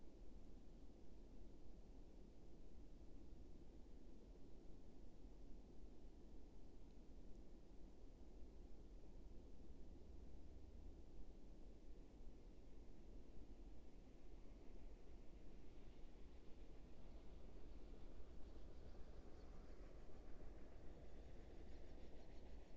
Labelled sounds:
Great Grey Owl (Strix nebulosa)
- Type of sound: song